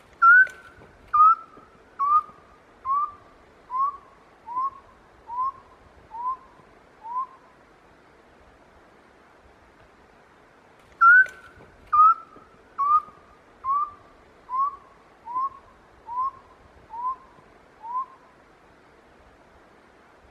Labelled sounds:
Moustached Turca (Pteroptochos megapodius)
- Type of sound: song
- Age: adult
- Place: Quebrada Macul Park (near La Florida), Santiago, Región Metropolitana, Chile
- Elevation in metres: 1150
- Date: 2020-09-03 12:00